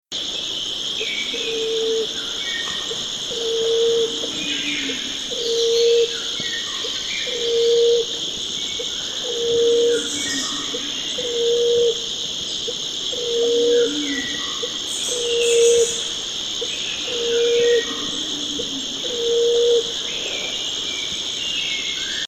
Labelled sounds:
Common Emerald Dove (Chalcophaps indica)
- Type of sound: song
- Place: Chiriya Tappu, South Andaman, India
- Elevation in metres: 10
- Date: 2006-12-15 06:50